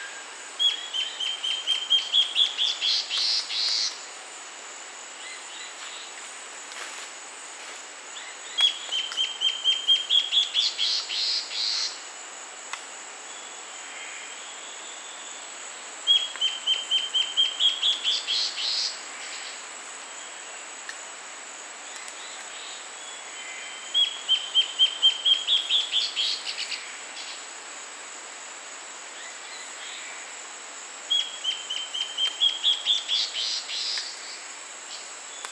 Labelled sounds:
Guianan Warbling Antbird (Hypocnemis cantator)
- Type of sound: song
- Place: Boven Suriname, Sipaliwini, Suriname
- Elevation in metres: 80
- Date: 2019-02-20 00:00